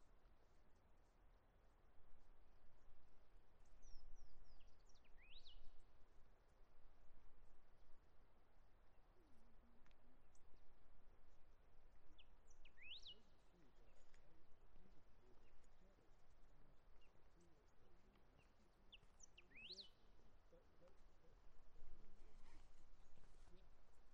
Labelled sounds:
Golden-billed Saltator (Saltator aurantiirostris)
- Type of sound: song